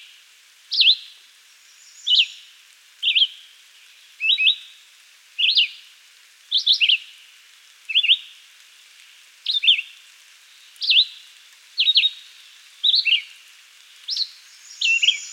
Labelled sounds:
Red-eyed Vireo (Vireo olivaceus)
- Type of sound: song